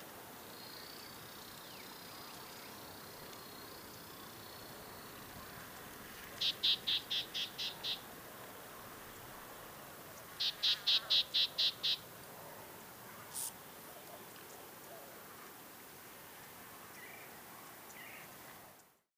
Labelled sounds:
Black-tailed Gnatcatcher (Polioptila melanura)
- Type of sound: song